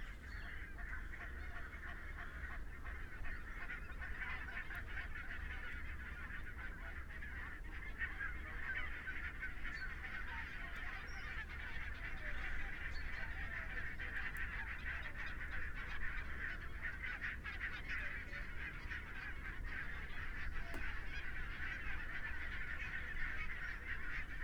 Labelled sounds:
Barnacle Goose (Branta leucopsis)